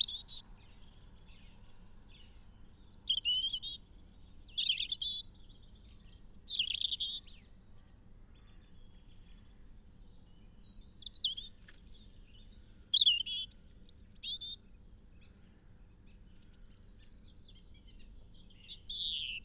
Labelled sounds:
European Robin (Erithacus rubecula)
- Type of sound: song